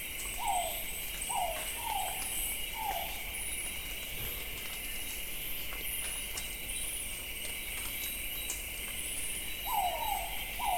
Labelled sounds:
Papuan Boobook (Ninox theomacha)
- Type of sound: song